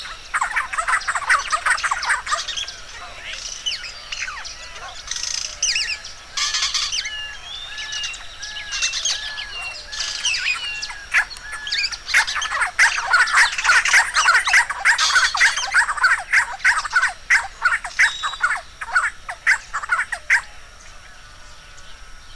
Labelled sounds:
Giant Wren (Campylorhynchus chiapensis)
- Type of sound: song
- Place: Puerto Arista, Chiapas 0 -, Mexico
- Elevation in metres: 20
- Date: 2001-03-17 08:00